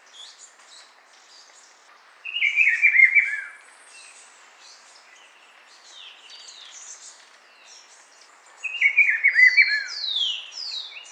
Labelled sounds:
Black-billed Peppershrike (Cyclarhis nigrirostris)
- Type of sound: song